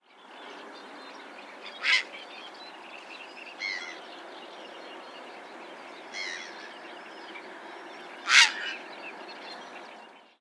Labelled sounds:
Grey Heron (Ardea cinerea)
- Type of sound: flight call
- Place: Villeneuve-lès-Maguelone, Hérault, Occitanie, France
- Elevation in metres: 0
- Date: 2020-06-16 08:00